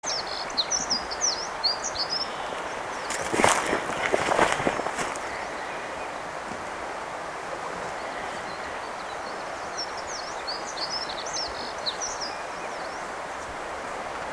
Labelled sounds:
Siberian Accentor (Prunella montanella)
- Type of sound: song
- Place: Momskiy Natsional'nyy Ulus, Sakha Republic, Russian Federation
- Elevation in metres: 500
- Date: 2021-06-10 05:30